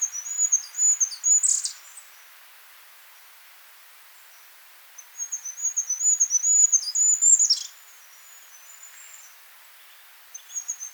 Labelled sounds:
Goldcrest (Regulus regulus)
- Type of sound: song